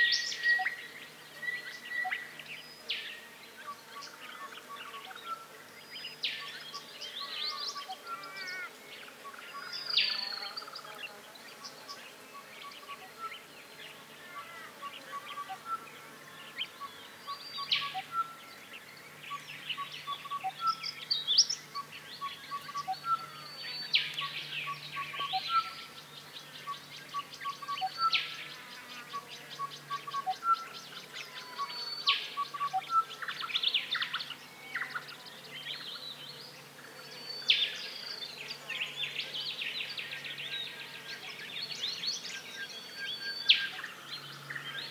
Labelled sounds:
Crested Bellbird (Oreoica gutturalis)
- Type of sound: song